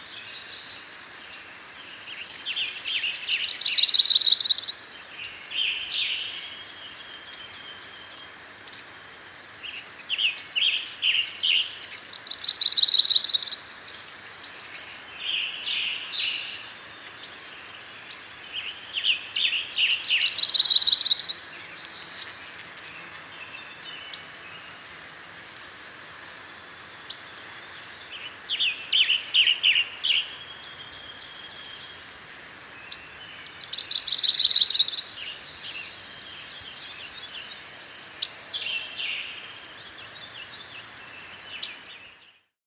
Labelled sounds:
Chipping Sparrow (Spizella passerina)
- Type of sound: song